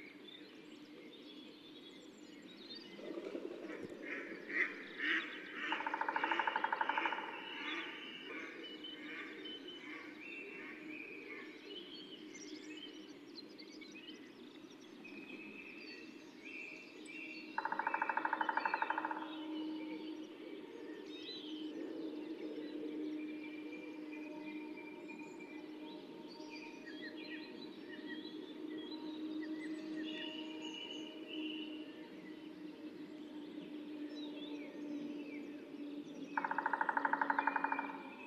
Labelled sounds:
Eurasian Three-toed Woodpecker (Picoides tridactylus)
- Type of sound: drumming